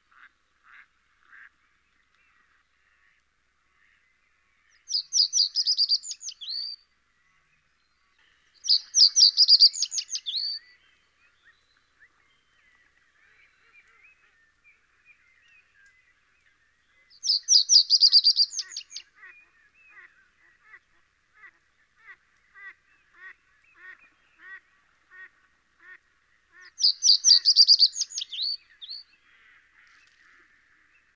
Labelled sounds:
Common Reed Bunting (Emberiza schoeniclus)
- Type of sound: song